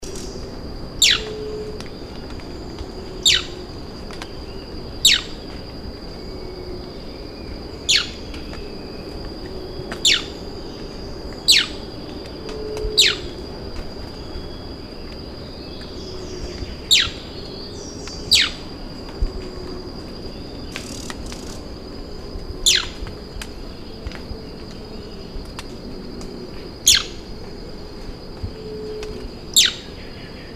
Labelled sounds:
White-bearded Manakin (Manacus manacus)
- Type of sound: call
- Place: São José dos Campos, São Paulo, Brazil
- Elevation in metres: 600
- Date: 2013-01-24 10:00